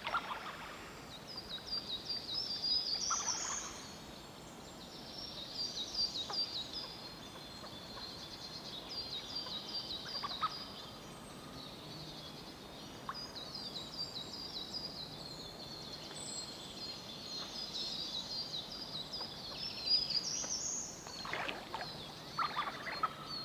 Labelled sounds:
Tufted Duck (Aythya fuligula)
- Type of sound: song